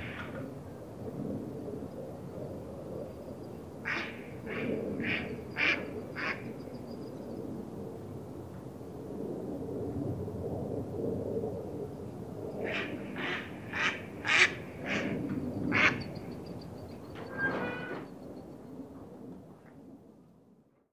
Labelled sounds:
Mallard (Anas platyrhynchos)